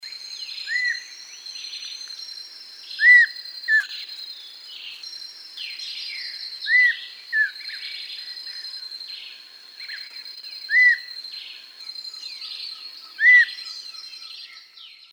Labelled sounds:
Large-headed Flatbill (Ramphotrigon megacephalum)
- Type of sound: Song
- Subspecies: megacephalum
- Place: PP Cruce Caballero, Misiones, Argentina
- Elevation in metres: 650
- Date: 2002-11-21 07:36
- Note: Edge of montane forest. In bamboo